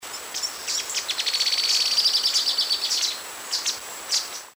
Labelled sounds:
Greenish Tyrannulet (Phyllomyias virescens)
- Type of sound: song
- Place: Itatiaia National Park. Agulhas Negras road, Brazil
- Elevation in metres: 2100
- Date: 1997-06-19 09:40